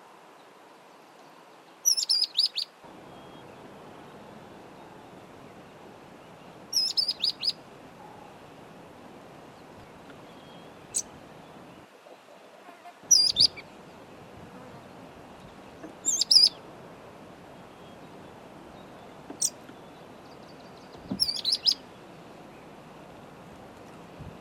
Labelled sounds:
White-backed Mousebird (Colius colius)
- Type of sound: song
- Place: Central Karoo DC, Central Karoo DC, Western Cape, South Africa
- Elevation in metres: 1000
- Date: 2017-11-30 10:00
- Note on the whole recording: Bird seen and heard calling from a low bush halfway up a steep hillside